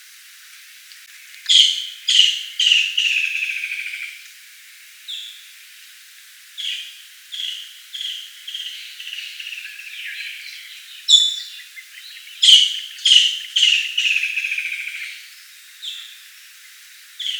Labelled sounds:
Mangrove Kingfisher (Halcyon senegaloides)
- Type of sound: song
- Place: Pemba North, Ngezi Forest edge, Tanzania
- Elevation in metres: 35
- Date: 2021-01-15 07:17